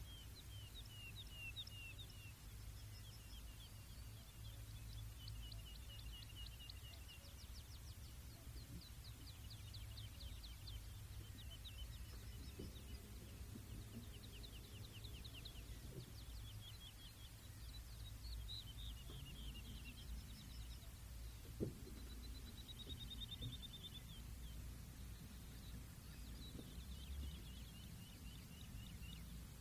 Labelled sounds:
Woodlark (Lullula arborea)
- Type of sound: song